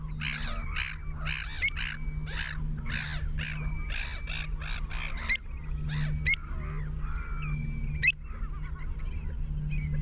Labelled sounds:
Black-headed Gull (Chroicocephalus ridibundus)
- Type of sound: call
- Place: Suffolk Coastal District (near Gedgrave), Suffolk, England, United Kingdom
- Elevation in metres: 0
- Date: 2000-04-23 05:35